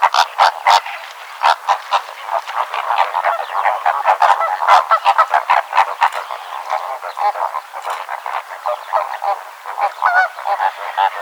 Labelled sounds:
Greater Flamingo (Phoenicopterus roseus)